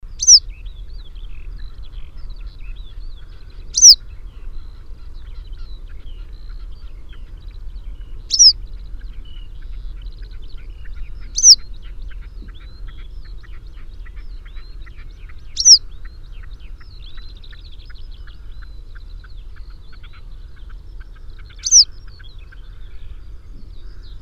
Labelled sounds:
Western Yellow Wagtail (Motacilla flava)
- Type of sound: call
- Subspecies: flavissima
- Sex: male
- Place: Ryedale District (near Helperthorpe), North Yorkshire, England, United Kingdom
- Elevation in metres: 80
- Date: 2008-06-08 05:50
- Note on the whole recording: Single bird calling soundscape ... parabolic